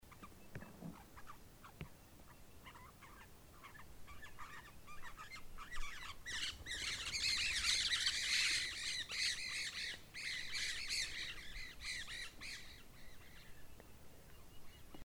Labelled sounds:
Santa Marta Parakeet (Pyrrhura viridicata)
- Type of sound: flight call
- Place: Sierra Nevada de Santa Marta, Reserva Natural la Cumbre, Colombia
- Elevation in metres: 2300
- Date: 2014-12-08 13:00